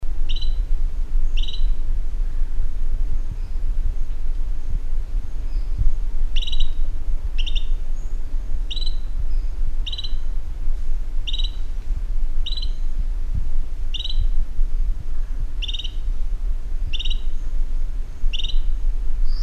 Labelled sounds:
Eared Pygmy Tyrant (Myiornis auricularis)
- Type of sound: song
- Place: Ipaba, Ipaba, Minas Gerais, Brazil
- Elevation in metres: 240
- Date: 2015-07-12 09:00